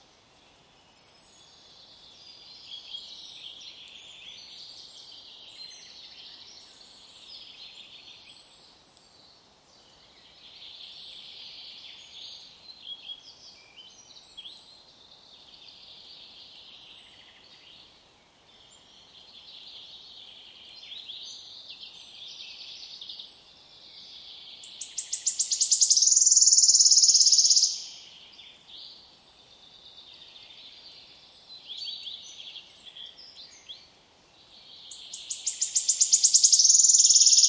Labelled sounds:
Wood Warbler (Phylloscopus sibilatrix)
- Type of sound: song